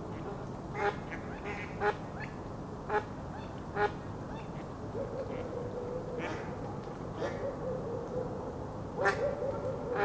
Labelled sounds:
Mallard (Anas platyrhynchos)
- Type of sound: call